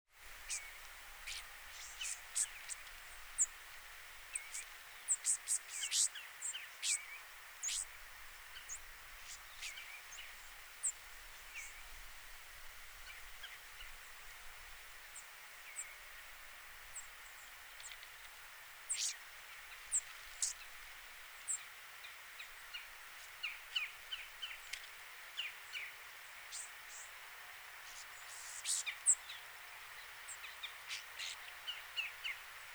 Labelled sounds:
Savannah Sparrow (Passerculus sandwichensis)
- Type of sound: chase calls
- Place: Lower Moreland (near Huntingdon Valley), Montgomery, Pennsylvania, United States
- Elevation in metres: 40
- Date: 2015-11-07 10:30